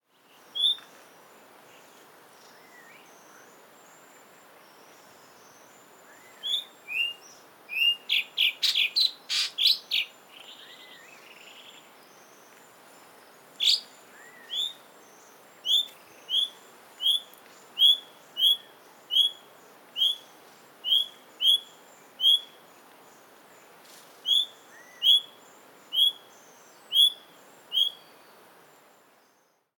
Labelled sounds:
Ashy Drongo (Dicrurus leucophaeus)
- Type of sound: call, subsong
- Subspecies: hopwoodi
- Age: adult
- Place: Gaoligongshan National Nature Reserve, China
- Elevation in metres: 1800
- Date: 2017-12-25 09:00